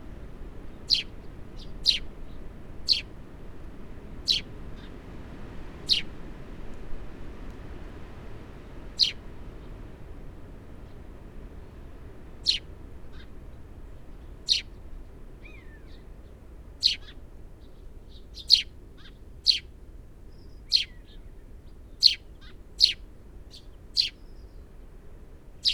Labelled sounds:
Eurasian Tree Sparrow (Passer montanus)
- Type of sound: call